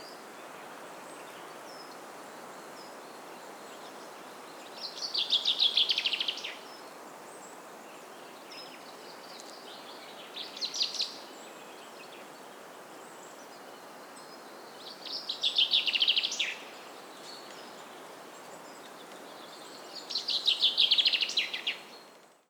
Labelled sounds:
Common Chaffinch (Fringilla coelebs)
- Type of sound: song